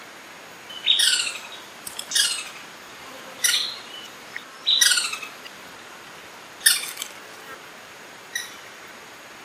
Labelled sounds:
Sepia-capped Flycatcher (Leptopogon amaurocephalus)
- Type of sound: song
- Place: Silvânia, Goiás, Floresta Nacional de Silvânia., Brazil
- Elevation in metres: 950
- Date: 2022-03-11 9:55